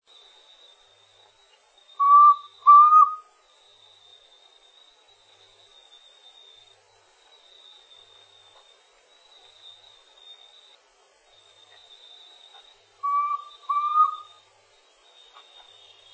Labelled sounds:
White-throated Antpitta (Grallaria albigula)
- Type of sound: song
- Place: Río Arazayal, Orán, Salta -22.40, -64.25, Bolivia
- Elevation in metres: 600
- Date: 1998-07-19 09:30
- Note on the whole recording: Vocalizations of one individual